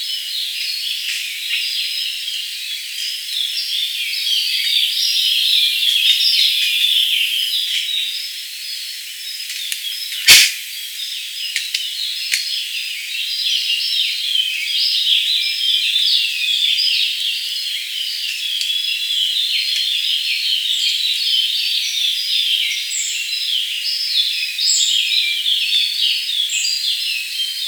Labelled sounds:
Pemba Sunbird (Cinnyris pembae)
- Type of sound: song